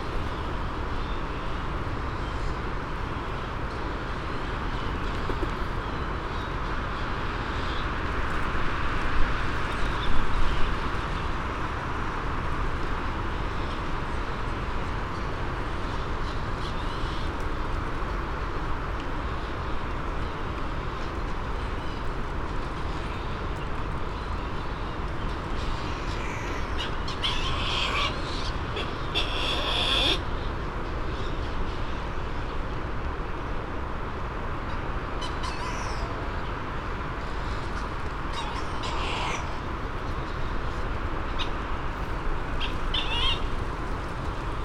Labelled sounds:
Bonin Petrel (Pterodroma hypoleuca)